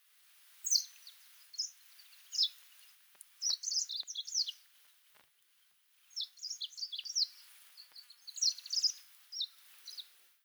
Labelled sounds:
Reichenow's Seedeater (Crithagra reichenowi)
- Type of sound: song
- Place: Ol Donyo Sabuk National Park, Machakos, Kenya
- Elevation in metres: 1800
- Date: 2019-06-02 11:00